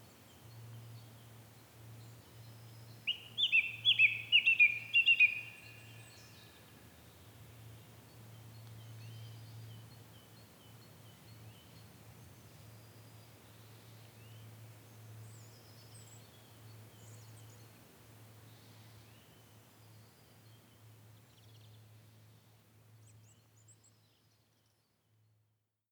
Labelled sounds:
Song Thrush (Turdus philomelos)
- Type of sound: song